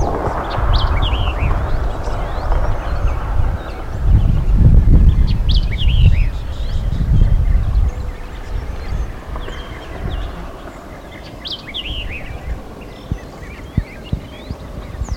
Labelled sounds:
White-eyed Vireo (Vireo griseus)
- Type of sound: song